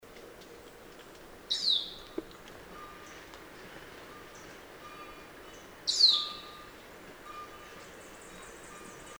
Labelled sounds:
Hooded Grosbeak (Hesperiphona abeillei)
- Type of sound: call
- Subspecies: pallida
- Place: Mesa de Arturo area, above Urique, Chihuahua, Mexico
- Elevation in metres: 2100
- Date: 2013-08-13 08:57
- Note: 2nd recording of this individual, the 1st being XC337488